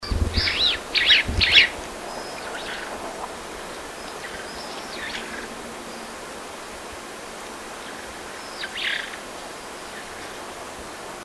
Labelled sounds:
Blood Pheasant (Ithaginis cruentus)
- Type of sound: call, song
- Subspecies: tibetanus
- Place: Rhododendron Garden, Thrumshingla, Bhutan
- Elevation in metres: 3700
- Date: 2012-11-16 14:00
- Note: Several birds responding to playback. At least two groups hiding in the Rhododendrons. A group of about 20 finally crossed the path in front of us on the way back up to the pass